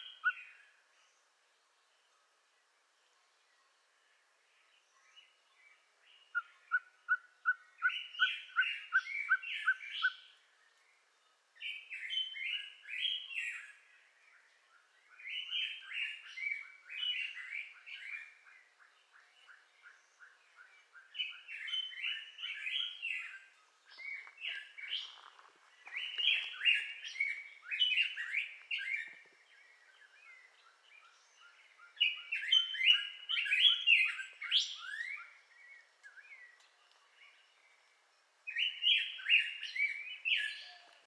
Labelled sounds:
Ferruginous Pygmy Owl (Glaucidium brasilianum)
- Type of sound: song